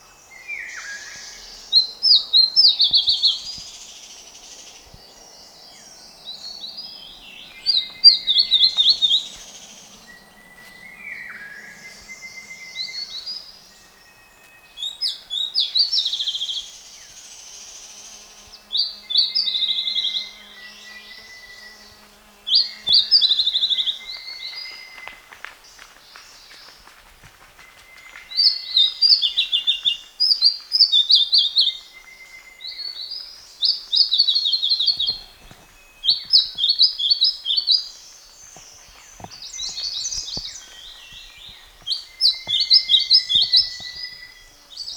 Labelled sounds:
White-spectacled Warbler (Phylloscopus intermedius)
- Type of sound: song, subsong
- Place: Doi Lang West Slope, Doi Pha Hom Pok National Park, Fang, Chiang Mai, Thailand
- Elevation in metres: 1700
- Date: 2022-02-24 08:00